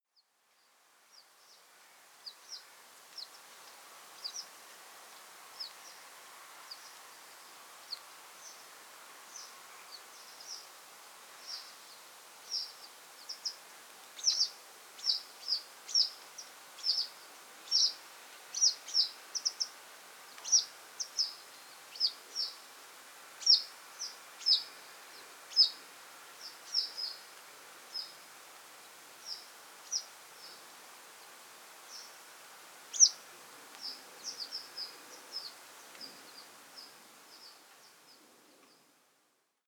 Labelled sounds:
Western Yellow Wagtail (Motacilla flava)
- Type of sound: flight call
- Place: Arnhem, Arnhem, Gelderland, Netherlands
- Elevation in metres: 10
- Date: 2018-09-06 06:59
- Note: a migrating flock